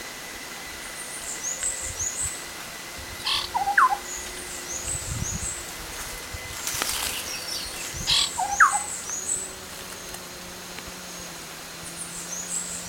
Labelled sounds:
Black-bellied Wren (Pheugopedius fasciatoventris)
- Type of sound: song